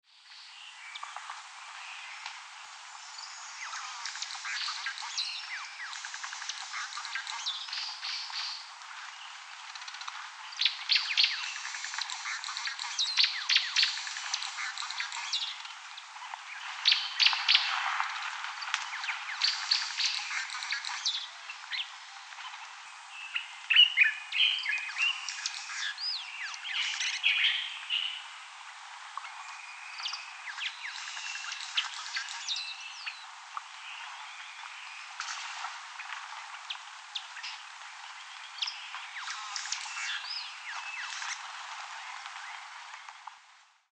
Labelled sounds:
Black-billed Weaver (Ploceus melanogaster)
- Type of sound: song
- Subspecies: stephanophorus
- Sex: male
- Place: Gwassi Hills, Kenya
- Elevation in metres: 2150
- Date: 2015-10-29 15:30
- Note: Single male singing while foraging actively among vines and dead tree branches. Song very subdued and difficult to record but remarkably similar to that of Spectacled Weaver, e.g. XC280574